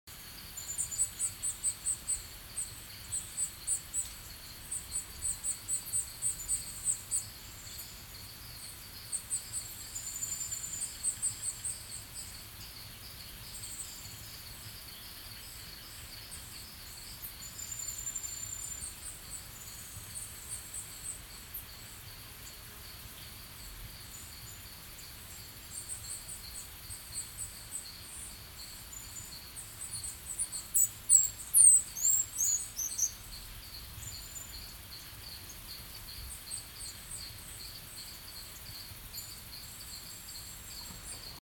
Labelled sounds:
Madagascar Yellowbrow (Crossleyia xanthophrys)
- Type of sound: call, song
- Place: Vohiparara Section, Ranomafana National Park, Madagascar
- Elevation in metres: 1100
- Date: 2021-01-12 16:15
- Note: Recorded with an iPhone 6s. Song at 0:30